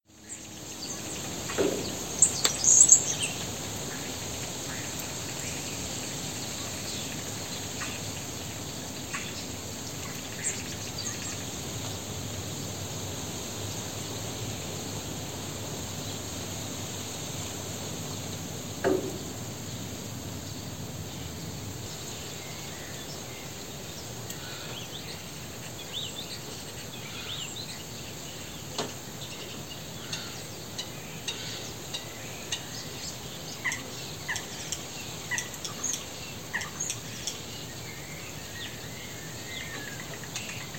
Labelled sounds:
Spotless Starling (Sturnus unicolor)
- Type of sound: song
- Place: Cuenca Alta del Manzanares (near Soto del Real), Madrid, Comunidad de Madrid, Spain
- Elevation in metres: 950
- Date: 2020-05-16 13:52